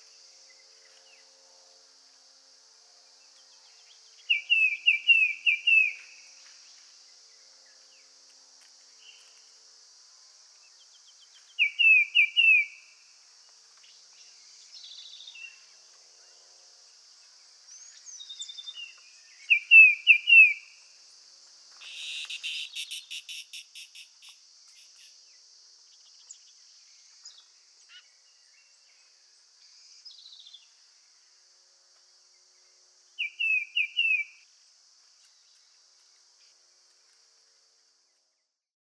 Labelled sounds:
Black-crested Titmouse (Baeolophus atricristatus)